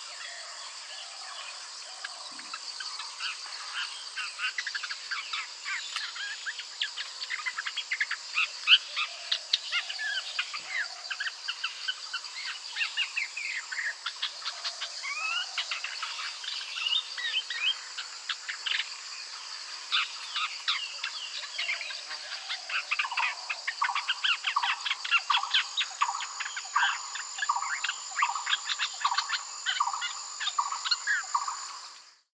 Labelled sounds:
Thick-billed Warbler (Arundinax aedon)
- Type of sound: song